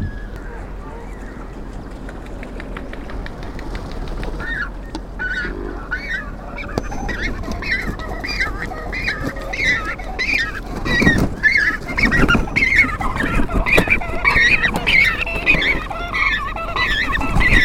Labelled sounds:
European Shag (Gulosus aristotelis)